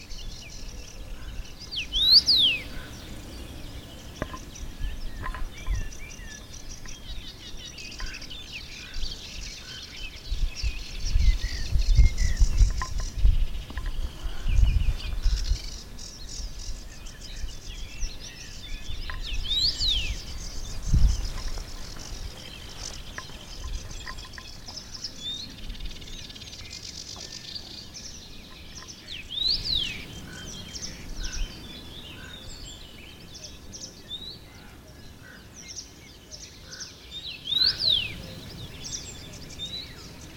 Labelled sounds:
Common Rosefinch (Carpodacus erythrinus)
- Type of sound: song
- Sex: male
- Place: Famolki Brochowskie, Gmina Brochów, sochaczewski, mazowieckie, Poland
- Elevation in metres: 70
- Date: 2017-05-27 07:00